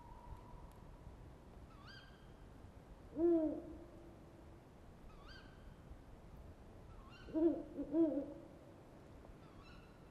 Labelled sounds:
Ural Owl (Strix uralensis)